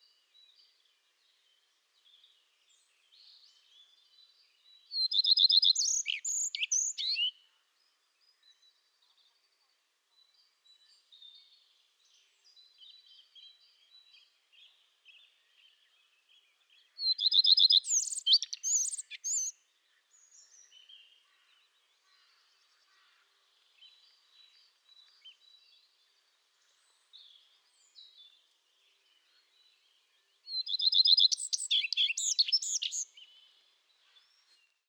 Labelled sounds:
Common Redstart (Phoenicurus phoenicurus)
- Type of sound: song